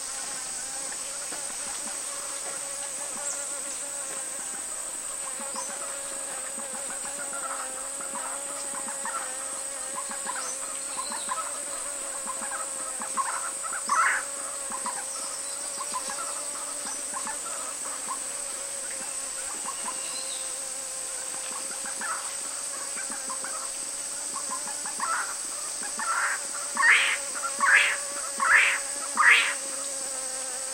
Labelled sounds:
Pale-vented Bush-hen (Amaurornis moluccana)
- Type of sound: call